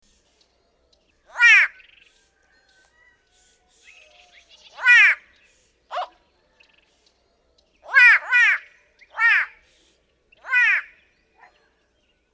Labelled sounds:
White-bellied Go-away-bird (Crinifer leucogaster)
- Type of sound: call
- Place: Simbo Resort, Lake Langano, Ethiopia
- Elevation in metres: 1600
- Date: 2014-12-28 07:10